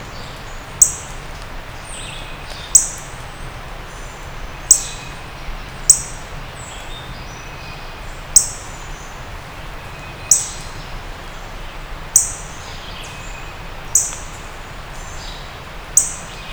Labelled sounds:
Northern Cardinal (Cardinalis cardinalis)
- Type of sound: call
- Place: Chewacla State Park, Alabama, United States
- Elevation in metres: 180
- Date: 2015-04-18 08:30